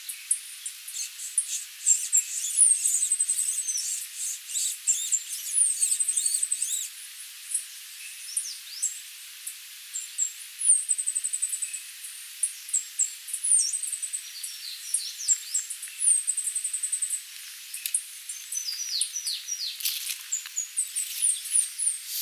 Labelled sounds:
Sao Francisco Sparrow (Arremon franciscanus)
- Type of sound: call